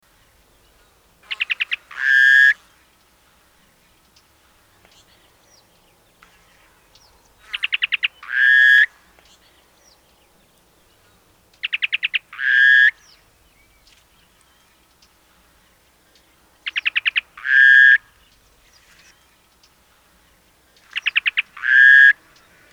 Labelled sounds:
Brubru (Nilaus afer)
- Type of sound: song
- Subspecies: minor
- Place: Awash National Park, Ethiopia
- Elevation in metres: 1000
- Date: 2014-12-25 08:00
- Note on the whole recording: natural vocalization; song from a bird in the canopy of a medium-sized tree in open, grassy savanna